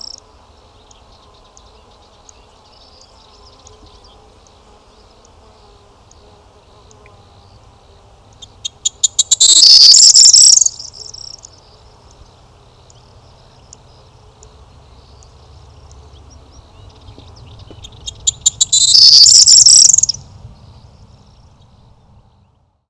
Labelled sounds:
Corn Bunting (Emberiza calandra)
- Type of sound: song